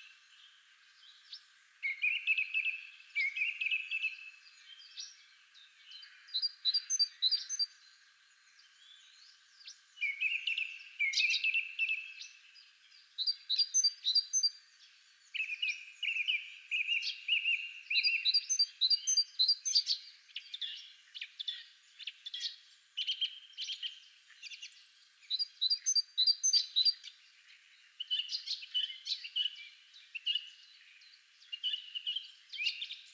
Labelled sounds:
Song Thrush (Turdus philomelos)
- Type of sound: song